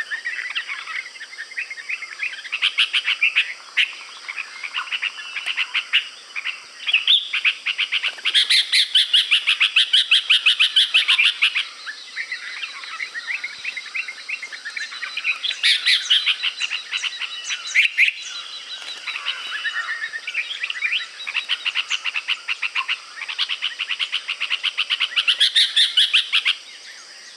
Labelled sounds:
Red-vented Bulbul (Pycnonotus cafer)
- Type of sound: alarm call